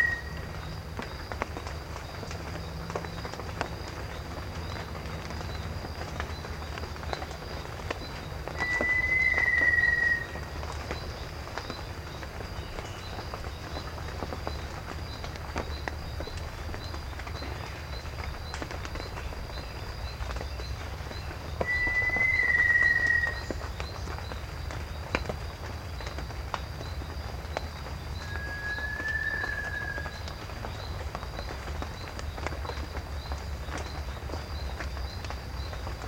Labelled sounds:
Little Tinamou (Crypturellus soui)
- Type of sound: song